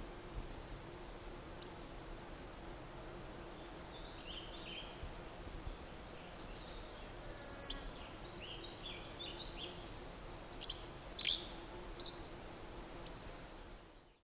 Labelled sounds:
American Dusky Flycatcher (Empidonax oberholseri)
- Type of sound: song